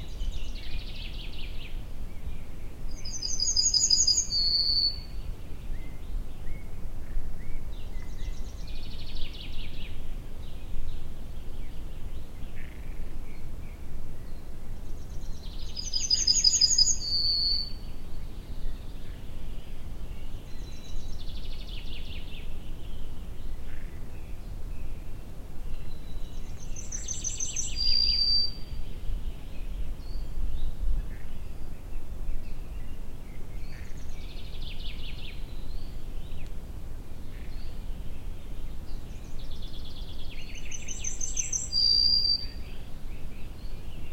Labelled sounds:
Yellowhammer (Emberiza citrinella)
- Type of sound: song